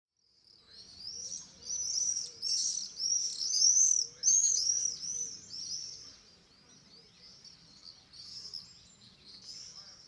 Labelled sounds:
Common Swift (Apus apus)
- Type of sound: flight call
- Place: Cordes-sur-Ciel, Tarn, Occitanie, France
- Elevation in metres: 280
- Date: 2022-06-22 21:20
- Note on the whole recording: High-pass filtered. ls-5 + esm aom5024